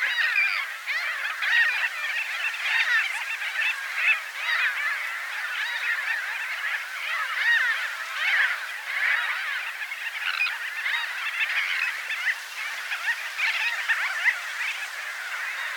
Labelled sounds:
Gull-billed Tern (Gelochelidon nilotica)
- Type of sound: flight call